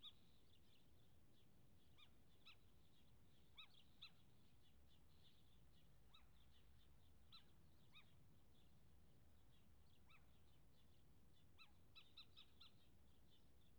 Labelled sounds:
Little Owl (Athene noctua)
- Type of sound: call